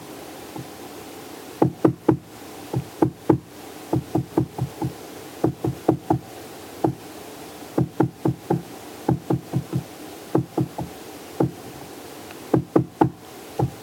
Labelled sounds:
Black Woodpecker (Dryocopus martius)
- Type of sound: drumming